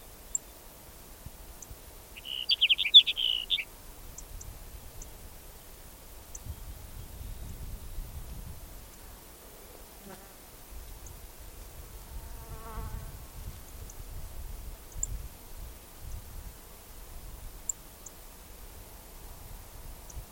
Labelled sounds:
Sagebrush Sparrow (Artemisiospiza nevadensis)